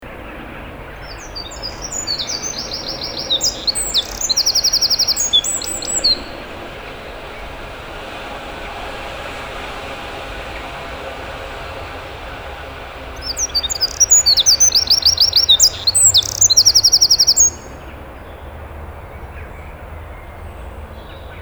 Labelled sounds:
Eurasian Wren (Troglodytes troglodytes)
- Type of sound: song
- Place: Rijswijkse Bos, Rijswijk, ZH, Netherlands
- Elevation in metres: 0
- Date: 2010-05-08 20:00